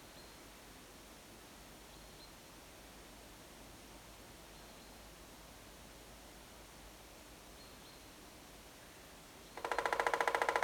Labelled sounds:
Eurasian Three-toed Woodpecker (Picoides tridactylus)
- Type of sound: drumming